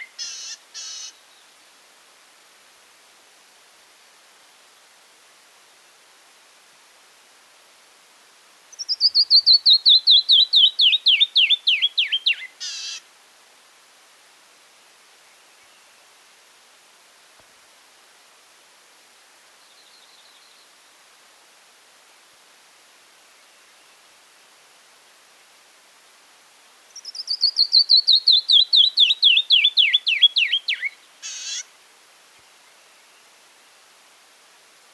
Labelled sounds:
Canyon Wren (Catherpes mexicanus)
- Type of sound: song